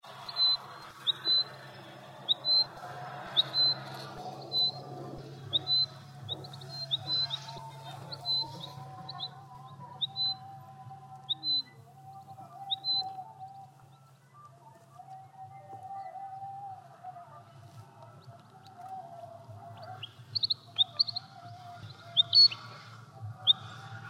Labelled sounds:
Ethiopian Siskin (Serinus nigriceps)
- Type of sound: call
- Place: Sululta Plains, Ethiopia
- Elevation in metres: 2500
- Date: 2011-01-29 11:40